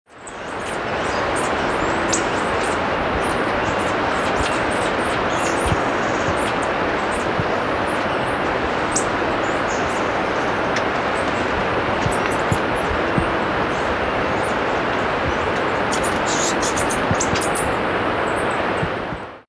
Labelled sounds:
Grey-hooded Bush Tanager (Cnemoscopus rubrirostris)
- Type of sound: call, calls
- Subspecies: rubrirostris
- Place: Napo: Salcedo-Tena road at Río Anatenorio, Ecuador
- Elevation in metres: 3050
- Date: 1996-01-20 08:30